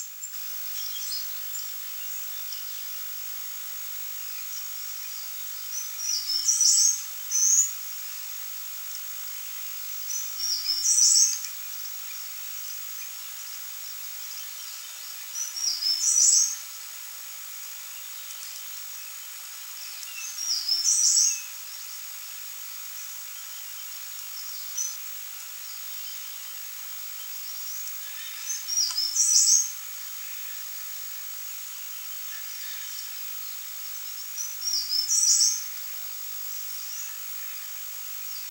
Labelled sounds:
Cabanis's Wren (Cantorchilus modestus)
- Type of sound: call